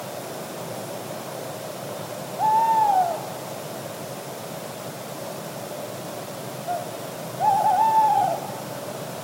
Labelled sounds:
Tawny Owl (Strix aluco)
- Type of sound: song
- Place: Home, Highland Council, Scotland, United Kingdom
- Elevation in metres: 70
- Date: 2020-05-06 22:30